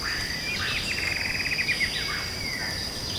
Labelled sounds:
Rufous-margined Antwren (Herpsilochmus rufimarginatus)
- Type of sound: song
- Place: PP Urugua-i, Misiones, Argentina
- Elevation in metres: 320
- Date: 2018-12-01 09:00